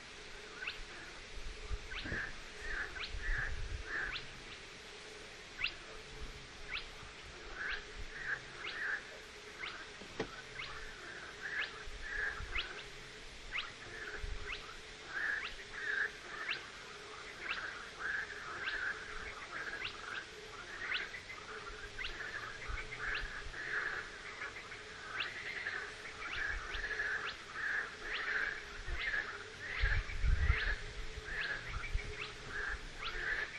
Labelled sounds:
Spotted Crake (Porzana porzana)
- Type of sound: song